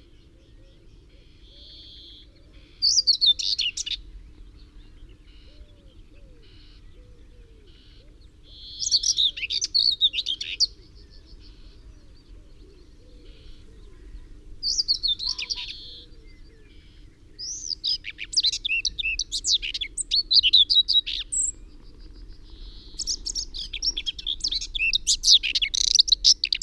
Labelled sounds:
Common Whitethroat (Curruca communis)
- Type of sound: song